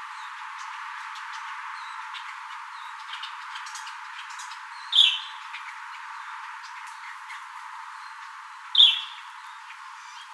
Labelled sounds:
Light-vented Bulbul (Pycnonotus sinensis)
- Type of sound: song